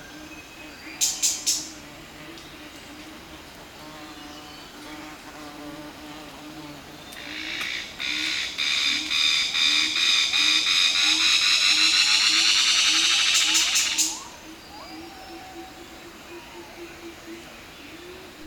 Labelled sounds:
Fire-tufted Barbet (Psilopogon pyrolophus)
- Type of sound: song